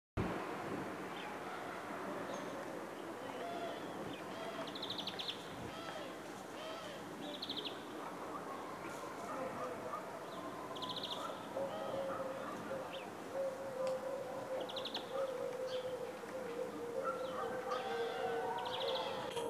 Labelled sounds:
European Greenfinch (Chloris chloris)
- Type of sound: song
- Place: Drăgășani, Municipiul Drăgășani, Județul Vâlcea, Romania
- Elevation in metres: 160
- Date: 2015-03-15 16:30